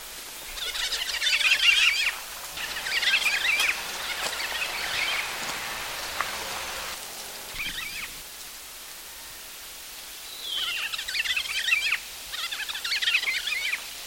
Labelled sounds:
Wallacean Cuckooshrike (Coracina personata)
- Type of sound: call, flight call
- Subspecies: alfrediana
- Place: Pantar Island, near Bagang, Indonesia
- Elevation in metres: 80
- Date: 2014-10-09 09:30
- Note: Potential future split as Alor Cuckooshrike